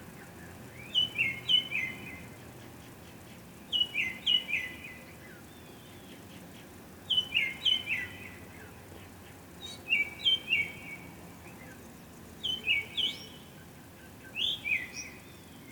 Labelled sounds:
Tropical Mockingbird (Mimus gilvus)
- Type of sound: song